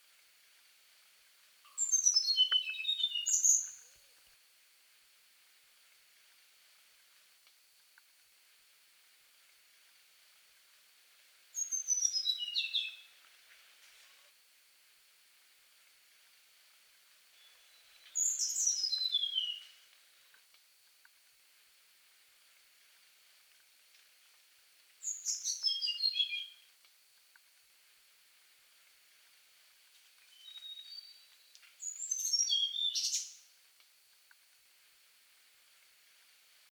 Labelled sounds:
Fulvous-chested Jungle Flycatcher (Cyornis olivaceus)
- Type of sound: song